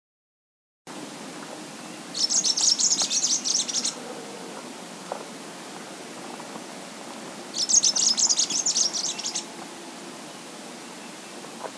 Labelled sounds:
Grey-bellied Flowerpiercer (Diglossa carbonaria)
- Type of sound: song